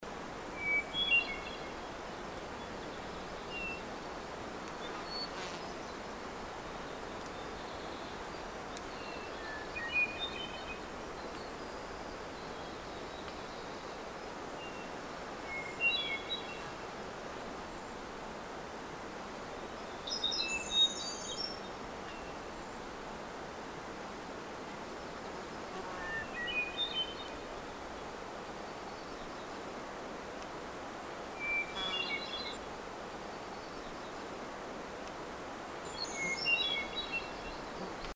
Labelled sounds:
Hermit Thrush (Catharus guttatus)
- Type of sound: song
- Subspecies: faxoni
- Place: Appalachian Trail, near Clingman's Dome, North Carolina, United States
- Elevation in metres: 2000
- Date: 2013-06-10 14:30
- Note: First recordings of this bird. Third Hermit Thrush found up here but sadly just inside North Carolina. Just down from the divide by about 300 meters. Quite distant at first till I got to a spot where I was directly above him. Kept moving up and down the slope. Same bird as XC138291